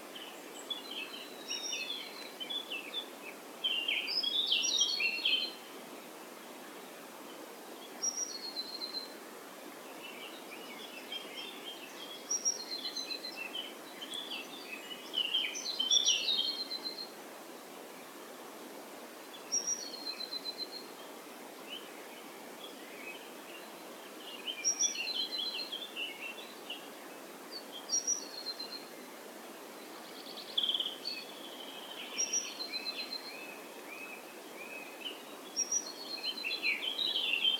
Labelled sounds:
Eurasian Blue Tit (Cyanistes caeruleus)